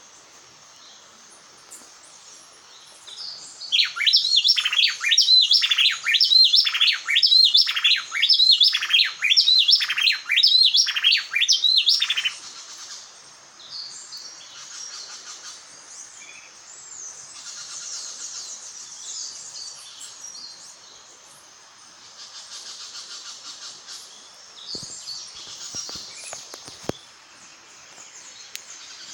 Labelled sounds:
Bay Wren (Cantorchilus nigricapillus)
- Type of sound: song
- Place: El Valle de Antón, Coclé Province, Panama
- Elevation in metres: 600
- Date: 2021-07-04 06:28